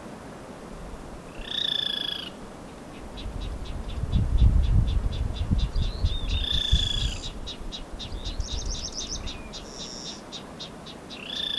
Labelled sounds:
Pale-bellied Tapaculo (Scytalopus griseicollis)
- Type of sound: call